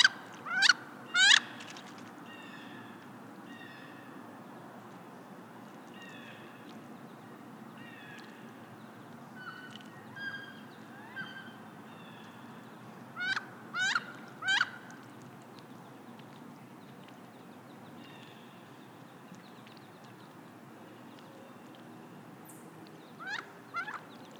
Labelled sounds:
Wood Duck (Aix sponsa)
- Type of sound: call